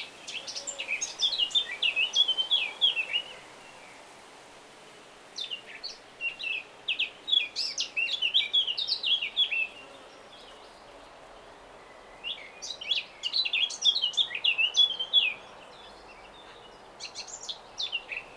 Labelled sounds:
Eurasian Blackcap (Sylvia atricapilla)
- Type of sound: song